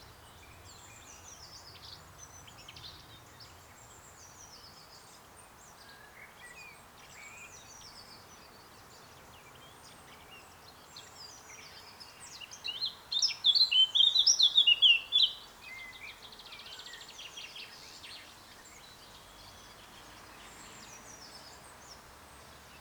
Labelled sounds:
Eurasian Blackcap (Sylvia atricapilla)